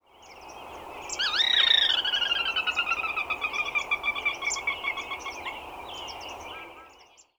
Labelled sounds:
Sora (Porzana carolina)
- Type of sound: call
- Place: Whitemarsh Township (near Lafayette Hill), Montgomery County, Pennsylvania, United States
- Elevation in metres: 50
- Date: 2022-05-09 05:00
- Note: whinny